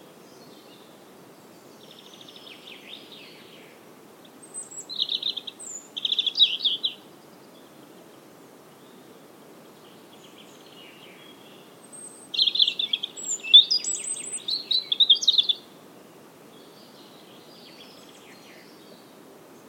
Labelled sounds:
European Robin (Erithacus rubecula)
- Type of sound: song